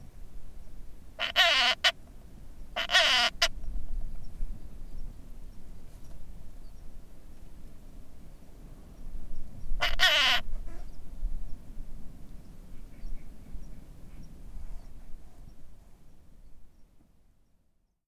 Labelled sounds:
European Storm Petrel (Hydrobates pelagicus)
- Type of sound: call
- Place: High Island, County Galway, Ireland
- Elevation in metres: 40
- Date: 2016-06-01 13:30
- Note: Storm Petrel calls coming from inside the walls of a tiny 'medieval' monastery on the small uninhabited islet of High Island, off the west coast of County Galway. I was able to visit the island for a few hours in the middle of a warm sunny afternoon. Despite the time of day and full sunshine, this bird was calling intermittently over the course of two hours. It never purred. Purring is deemed to be indicative of only males. The calls consist of 'rubber band' hiccups and, therefore, could be made by either a male or female. Most hiccups consist of three syllables; some have two syllables. Irrespective of how many syllables, the final hiccup is separate and can be written phonetically as 'chick'. At 0:10, a single background note can be distinguished and might indicate that a second adult was inside the wall cavity. On the other hand, Fulmars on nearby cliffs were cackling and perhaps the second note is from a Fulmar? In the background: faint high-pitched 'chinking' is from Rock Pipit; close to the end of the recording, undoubted Fulmar cackles are (barely) audible. The same bird features in XC320816 and XC320817